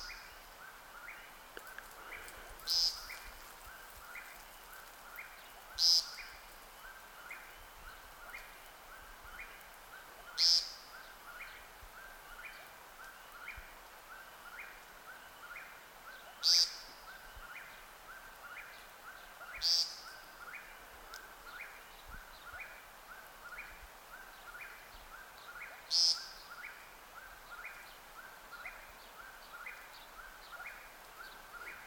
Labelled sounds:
American Woodcock (Scolopax minor)